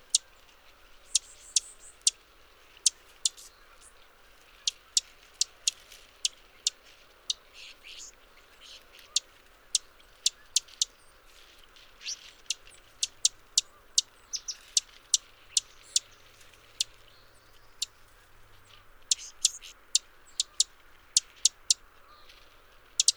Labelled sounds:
LeConte's Sparrow (Ammospiza leconteii)